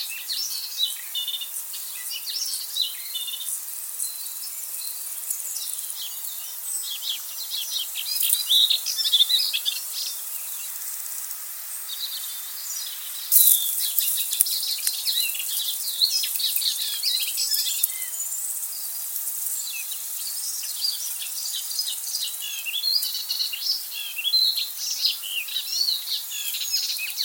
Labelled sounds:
Melodious Warbler (Hippolais polyglotta)
- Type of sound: song